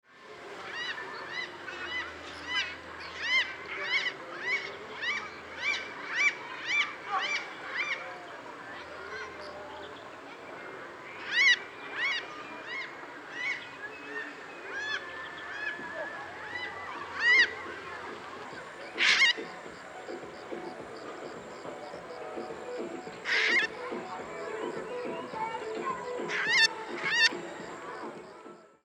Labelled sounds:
Greater Vasa Parrot (Coracopsis vasa)
- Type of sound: flight call
- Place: Toamasina Province; Andasibe-Mantadia National Park, Mantadia, Madagascar
- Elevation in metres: 950
- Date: 2015-10-25 17:26